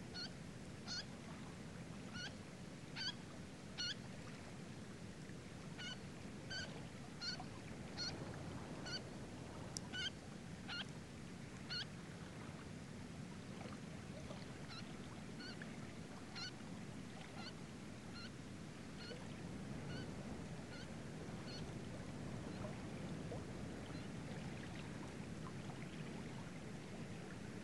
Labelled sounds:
Common Snipe (Gallinago gallinago)
- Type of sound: nocturnal flight call